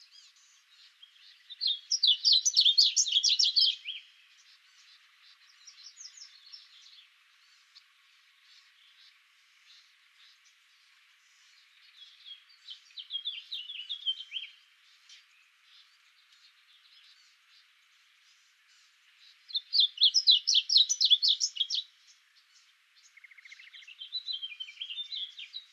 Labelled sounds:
Varied Bunting (Passerina versicolor)
- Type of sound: song